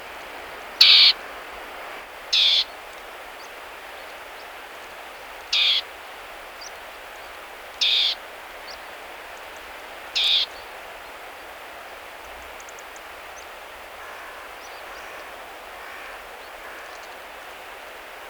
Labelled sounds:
Dartford Warbler (Curruca undata)
- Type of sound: call
- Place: Armorique Natural Regional Park (near Ouessant), Finistère, Bretagne, France
- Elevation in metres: 30
- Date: 2021-11-11 08:00